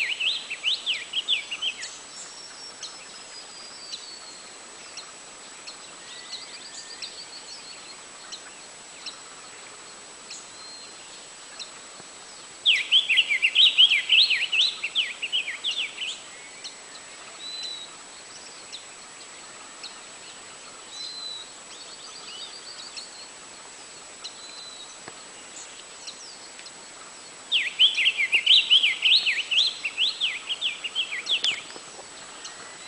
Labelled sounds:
Diademed Tanager (Stephanophorus diadematus)
- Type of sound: song